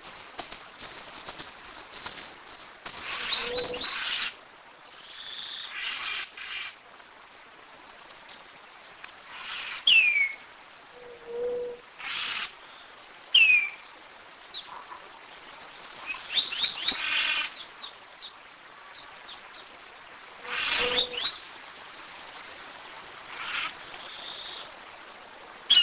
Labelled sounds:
Carib Grackle (Quiscalus lugubris)
- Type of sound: call